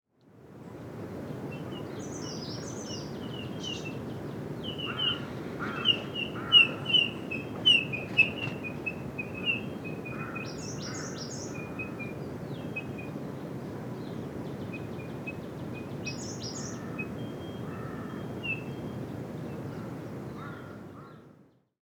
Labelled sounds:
Red-headed Bullfinch (Pyrrhula erythrocephala)
- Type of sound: call
- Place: Polangpati, Rasuwa, Bagmati Province, Nepal
- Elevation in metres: 3100
- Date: 2023-03-06 09:00